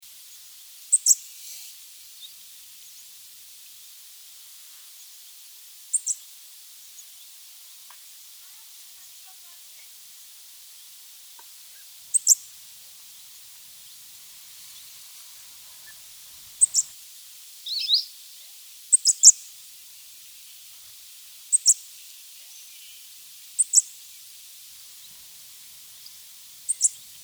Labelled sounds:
Streaky Seedeater (Crithagra striolata)
- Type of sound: call
- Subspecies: striolata
- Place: Gaysay Valley, Bale Mnts, Ethiopia
- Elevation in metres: 3100
- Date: 2015-12-12